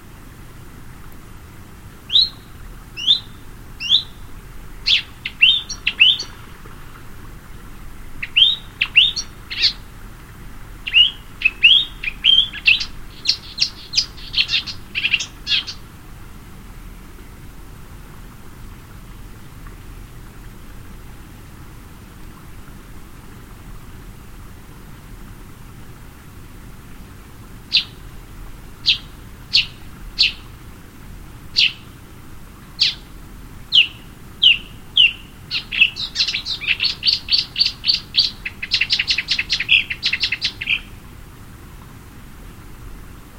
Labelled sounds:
Marsh Warbler (Acrocephalus palustris)
- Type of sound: song